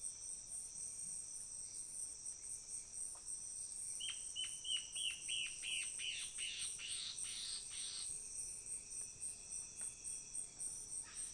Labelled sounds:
Peruvian Warbling Antbird (Hypocnemis peruviana)
- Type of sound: song